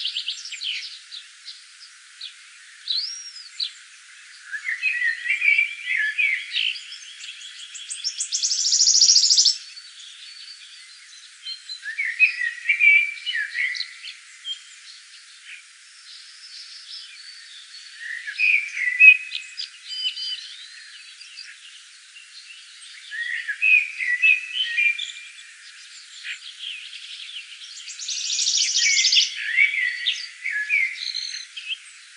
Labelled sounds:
Wood Warbler (Phylloscopus sibilatrix)
- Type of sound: song